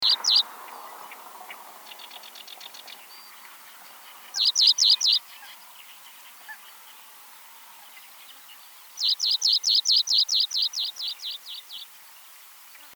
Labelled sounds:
Richard's Pipit (Anthus richardi)
- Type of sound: song, song flight
- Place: Bayan Nuur, Mongolia
- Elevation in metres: 950
- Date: 2017-06-03 13:06